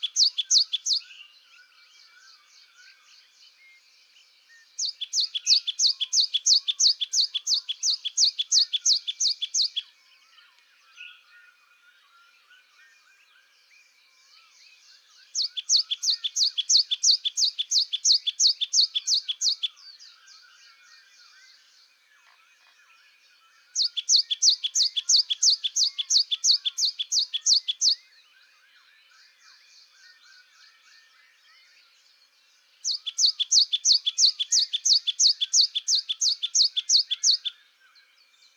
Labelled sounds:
Japanese Tit (Parus minor)
- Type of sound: song